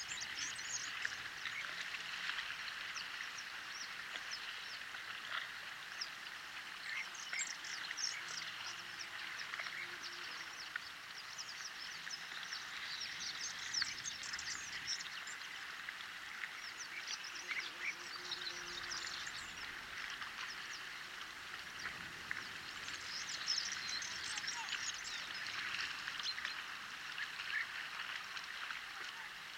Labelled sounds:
Calandra Lark (Melanocorypha calandra)
- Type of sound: flight call